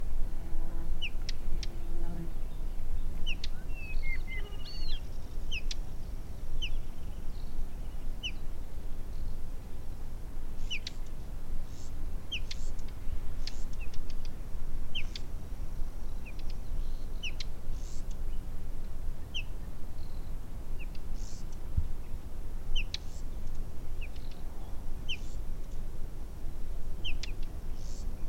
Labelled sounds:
Whinchat (Saxicola rubetra)
- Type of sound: alarm call
- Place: Biebrza NP, Gmina Trzcianne (near Szorce), moniecki, podlaskie, Poland
- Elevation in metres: 100
- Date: 2018-06-18 18:00